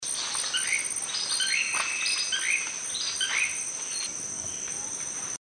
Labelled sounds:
Blue-crowned Manakin (Lepidothrix coronata)
- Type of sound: song
- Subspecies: minuscula
- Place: Sendero El Valle - Utria (second part), Colombia
- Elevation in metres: 30
- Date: 2014-03-06